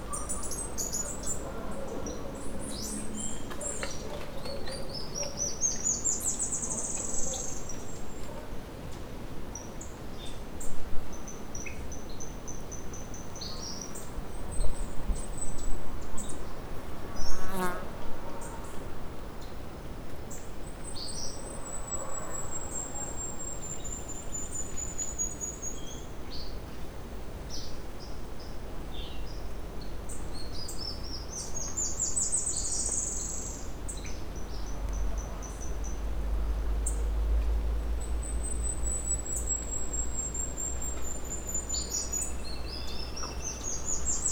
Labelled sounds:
Rufous-rumped Antwren (Euchrepomis callinota)
- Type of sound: song